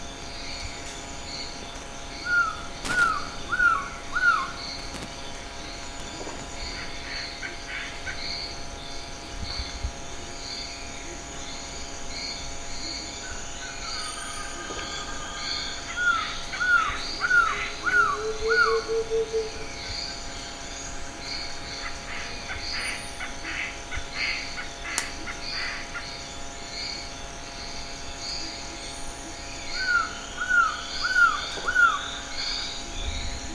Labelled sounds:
Black-throated Trogon (Trogon rufus)
- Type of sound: song
- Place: Novo Repartimento, Pará, Brazil
- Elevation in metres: 130
- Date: 2018-01-22 08:30